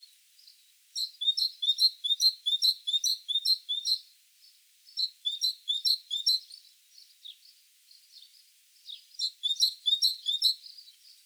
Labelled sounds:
Great Tit (Parus major)
- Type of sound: song
- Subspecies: major
- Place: Hexenberg, Frankfurt (Oder), Germany
- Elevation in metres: 60
- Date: 2023-04-26 09:56